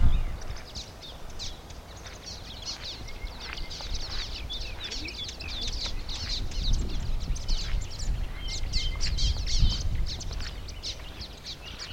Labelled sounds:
Common Waxbill (Estrilda astrild)
- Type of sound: call